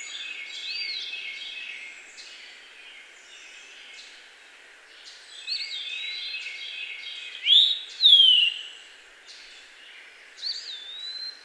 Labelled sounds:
Eastern Towhee (Pipilo erythrophthalmus)
- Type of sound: song